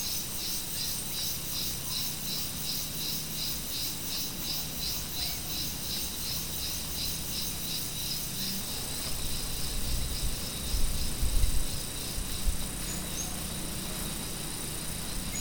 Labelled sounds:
Malayan Partridge (Arborophila campbelli)
- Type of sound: call